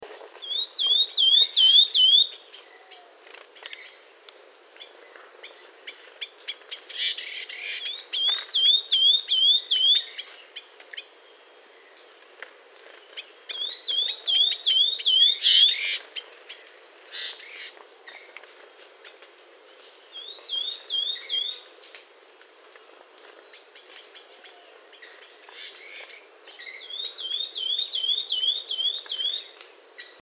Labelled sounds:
Rose-breasted Chat (Granatellus pelzelni)
- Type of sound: song
- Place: Cristalino Jungle Lodge, MT, Brazil
- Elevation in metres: 250
- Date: 2009-08-19 09:00